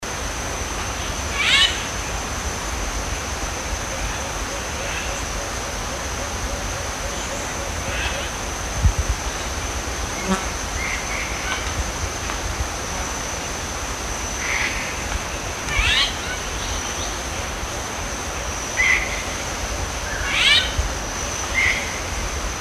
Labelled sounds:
Makira Honeyeater (Meliarchus sclateri)
- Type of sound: call
- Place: lower Baranaigasi Ridge, Makira, Solomon Islands
- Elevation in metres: 350
- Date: 2006-12-08 10:15
- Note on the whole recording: Not seen. Tape ref. A 375-386